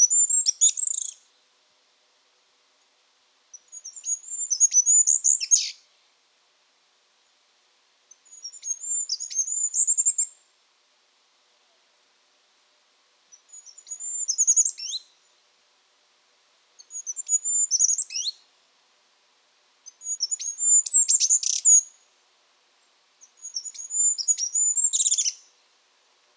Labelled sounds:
Goldcrest (Regulus regulus)
- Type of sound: song